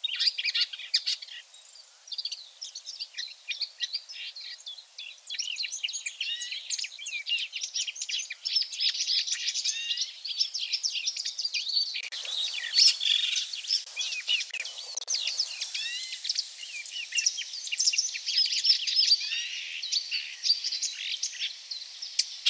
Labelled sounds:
Marsh Warbler (Acrocephalus palustris)